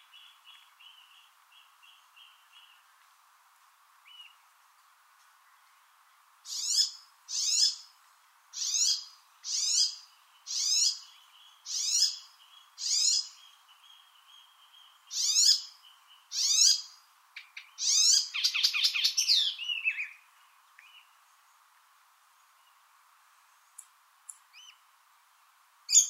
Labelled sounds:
Icterine Warbler (Hippolais icterina)
- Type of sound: song